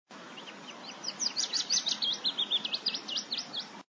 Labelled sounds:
Willow Warbler (Phylloscopus trochilus)
- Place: São Facundo, Abrantes, Portugal
- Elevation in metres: 125
- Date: 2012-04-05 10:30